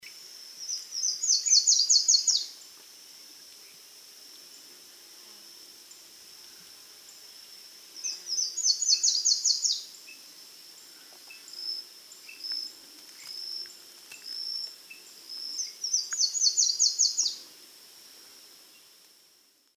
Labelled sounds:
Slate-throated Whitestart (Myioborus miniatus)
- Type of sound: song
- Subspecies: ballux
- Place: Montezuma Peak Road, Pueblo Rico, Risaralda, W Andes - Tatama National Park, Colombia
- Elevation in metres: 2480
- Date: 2012-04-22 13:12